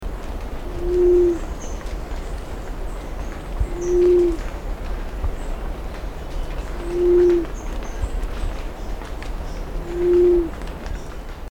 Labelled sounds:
White-throated Quail-Dove (Zentrygon frenata)
- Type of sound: song
- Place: El Chaco, Ecuador
- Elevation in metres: 1400
- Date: 2005-03-25 9:00